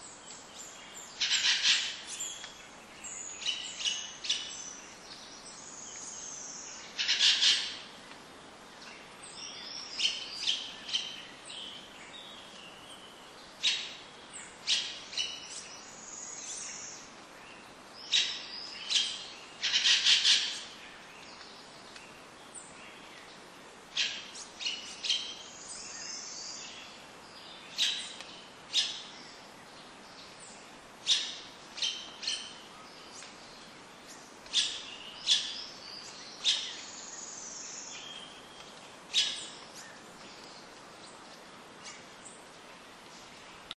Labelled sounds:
Scaly-headed Parrot (Pionus maximiliani)